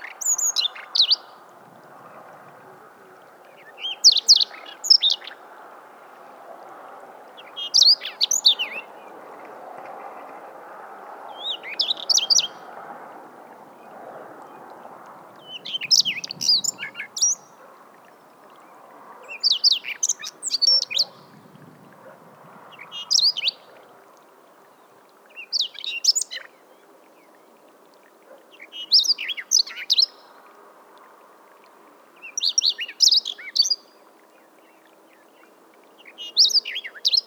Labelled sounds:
Siberian Rubythroat (Calliope calliope)
- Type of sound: song